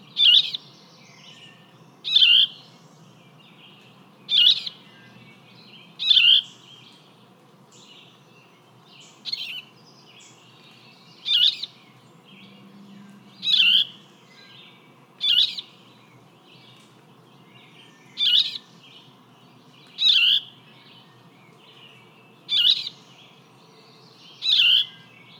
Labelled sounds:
Yellow-throated Vireo (Vireo flavifrons)
- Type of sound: song